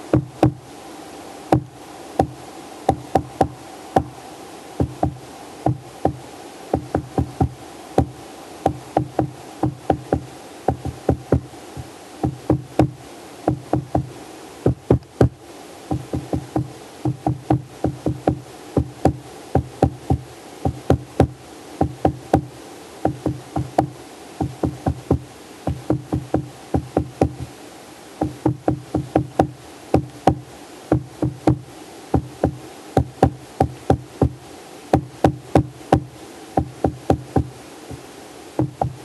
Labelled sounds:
Black Woodpecker (Dryocopus martius)
- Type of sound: drumming